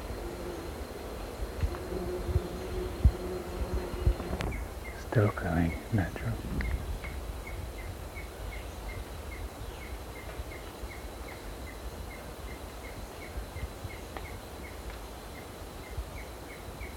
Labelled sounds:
Tyrannine Woodcreeper (Dendrocincla tyrannina)
- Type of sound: song